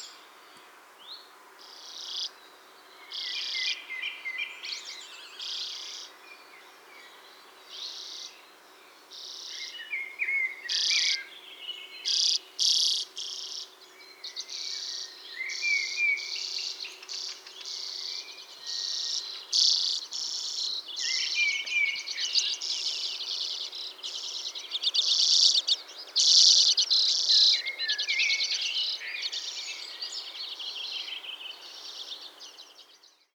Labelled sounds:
Common Redpoll (Acanthis flammea)